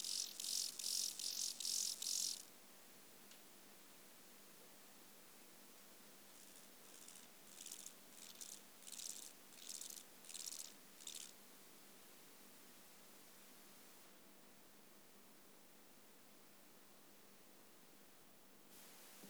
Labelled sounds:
Chorthippus mollis
- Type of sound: calling song